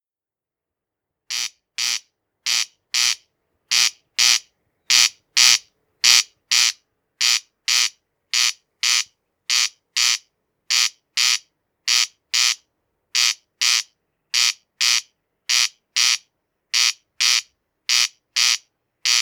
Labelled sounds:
Corn Crake (Crex crex)
- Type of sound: song
- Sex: male
- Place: Bemmel, Lingewaard, Gelderland, Netherlands
- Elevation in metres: 10
- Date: 2018-05-27 04:07
- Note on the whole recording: Just 3 metres away from microphone!